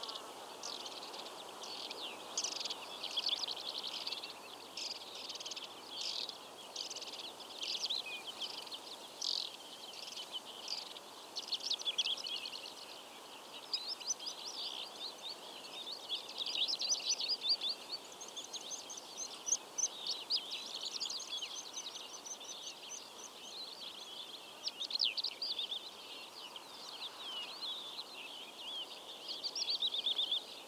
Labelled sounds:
Mediterranean Short-toed Lark (Alaudala rufescens)